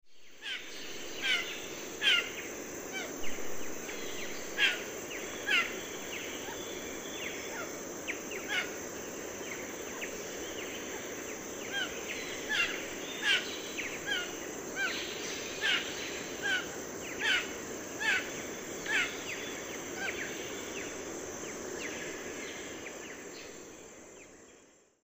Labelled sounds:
Mao (Gymnomyza samoensis)
- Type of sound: call
- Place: Upolu, Vaisigano Valley, Western Samoa
- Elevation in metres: 600
- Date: 2012-07-17 07:08